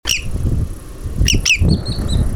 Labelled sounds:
Common Greenshank (Tringa nebularia)
- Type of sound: flight call
- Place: saldi pond, India
- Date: 2012-02-10